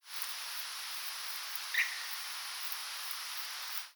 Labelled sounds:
European Bee-eater (Merops apiaster)
- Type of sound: call
- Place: Arrondissement de Dax (near Capbreton), Landes, Nouvelle-Aquitaine, France
- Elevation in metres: 10
- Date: 2022-08-14 21:00